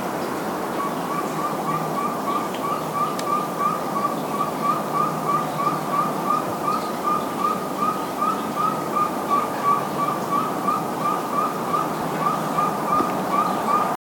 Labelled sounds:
Northern Saw-whet Owl (Aegolius acadicus)